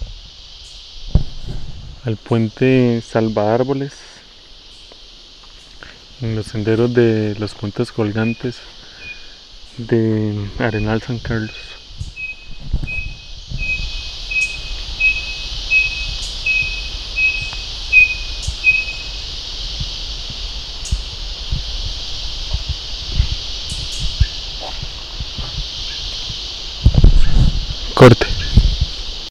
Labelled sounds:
Stripe-breasted Wren (Cantorchilus thoracicus)
- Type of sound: song